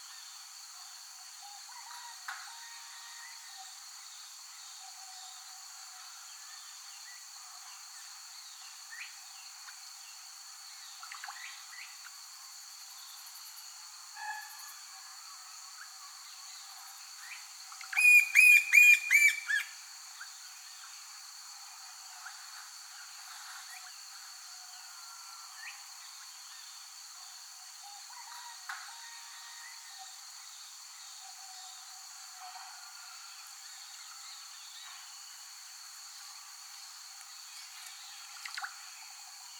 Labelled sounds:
Cream-colored Woodpecker (Celeus flavus)
- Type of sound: call